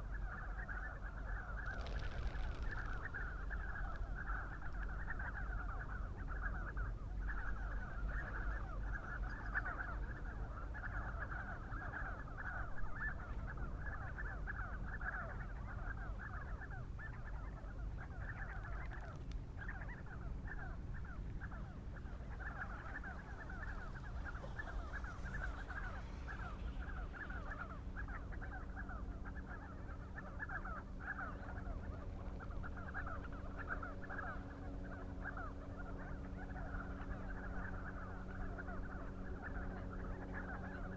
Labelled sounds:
Spotted Sandgrouse (Pterocles senegallus)
- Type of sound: call